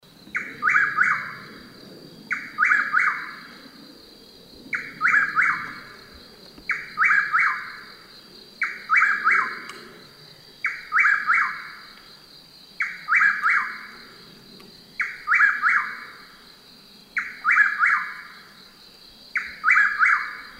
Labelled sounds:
Chuck-will's-widow (Antrostomus carolinensis)
- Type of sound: song
- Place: Chota Wildlife Refuge, Tennessee, United States
- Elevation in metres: 260
- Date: 2013-05-23 21:00
- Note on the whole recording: Singing from a slope in pine and deciduous forest